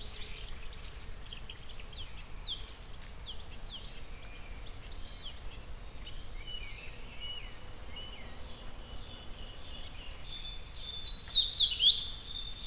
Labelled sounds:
Fan-tailed Warbler (Basileuterus lachrymosus)
- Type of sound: song